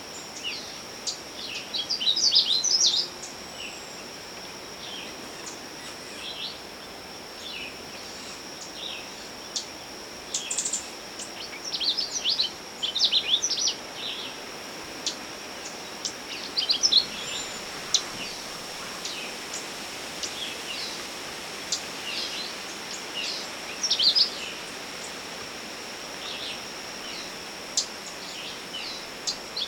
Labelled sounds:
Canada Warbler (Cardellina canadensis)
- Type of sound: song